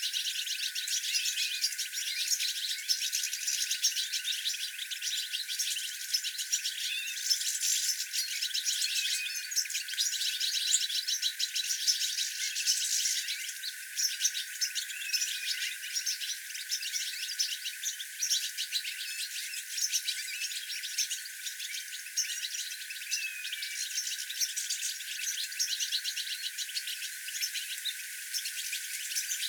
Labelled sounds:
European Goldfinch (Carduelis carduelis)
- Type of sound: call